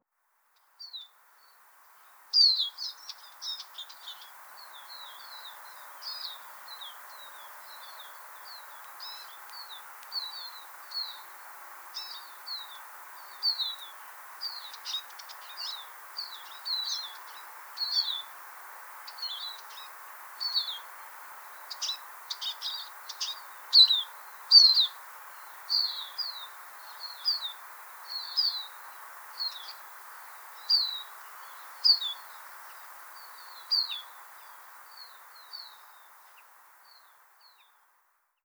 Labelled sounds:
Eurasian Siskin (Spinus spinus)
- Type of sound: flight call
- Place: Ida Gerhard, Netherlands
- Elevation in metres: 10
- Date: 2023-10-16 07:52